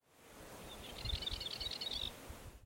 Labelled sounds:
Balearic Warbler (Curruca balearica)
- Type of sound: song
- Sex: male
- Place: Serra de Tramuntana (near Pollença), Illes Balears, Illes Balears, Spain
- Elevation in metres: 30
- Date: 2016-03-17 11:30
- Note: Noise removal w/ Audacity. Very poor documentation